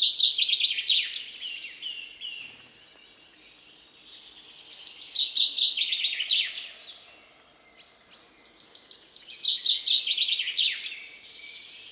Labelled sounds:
Common Chaffinch (Fringilla coelebs)
- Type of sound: song